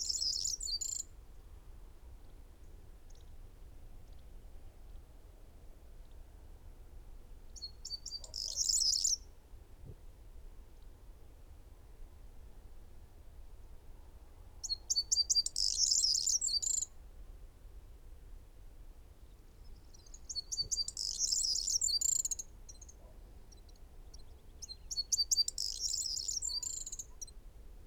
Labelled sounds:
Corn Bunting (Emberiza calandra)
- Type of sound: song